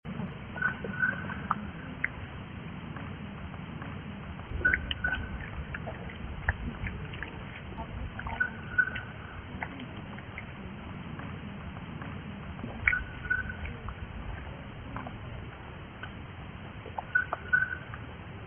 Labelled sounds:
Mountain Scops Owl (Otus spilocephalus)
- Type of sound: call
- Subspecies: latouchi
- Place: Heishiding NR, Zhaoqing Shi, Guangdong Sheng, China
- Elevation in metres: 380
- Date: 2015-08-26 21:00